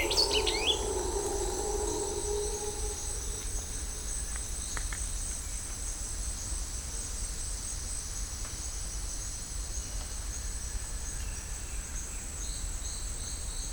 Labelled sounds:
Blue-black Grosbeak (Cyanoloxia cyanoides)